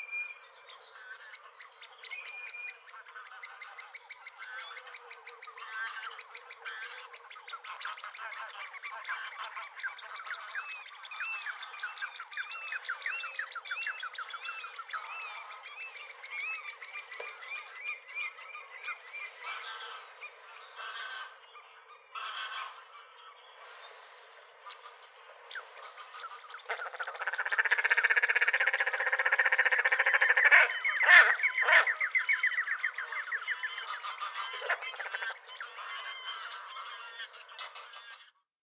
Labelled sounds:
Common Shelduck (Tadorna tadorna)
- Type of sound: call